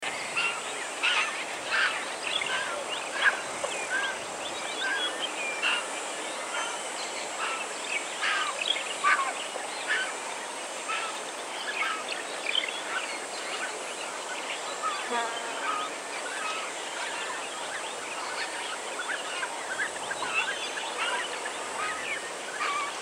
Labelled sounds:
White-backed Vulture (Gyps africanus)
- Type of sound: begging call
- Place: Tarangire National Park, Tanzania
- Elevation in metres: 1200
- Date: 2017-10-29 14:37